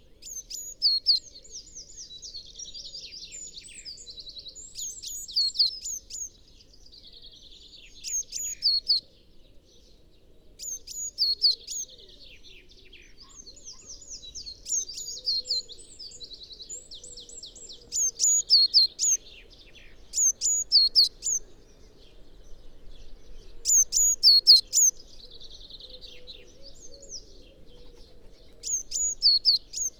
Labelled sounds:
Eurasian Blue Tit (Cyanistes caeruleus)
- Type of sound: call